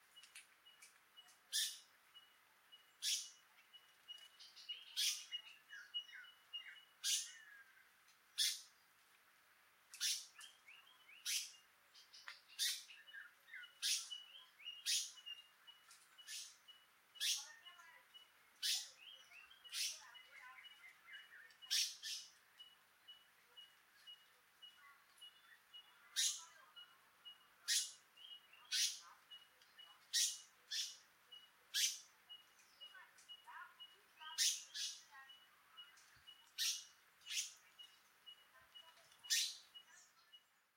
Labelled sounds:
Blue-billed Malimbe (Malimbus nitens)
- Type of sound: call
- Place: Libassa Ecolodge, Margibi, Liberia
- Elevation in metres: 10
- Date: 2016-10-02 10:00
- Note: Two birds feeding in mid-storey of small coastal forest patch; at least one calling